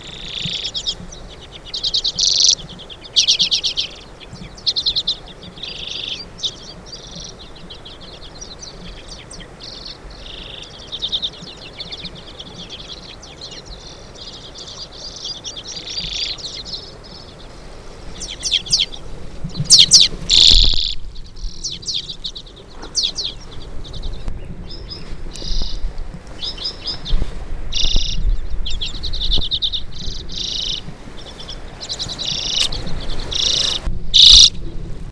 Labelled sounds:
Lesser Redpoll (Acanthis cabaret)
- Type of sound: song